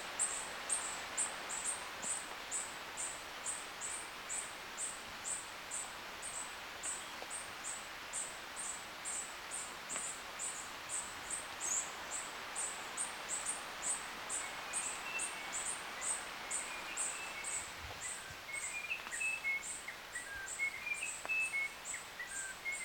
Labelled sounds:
Tawny-bellied Hermit (Phaethornis syrmatophorus)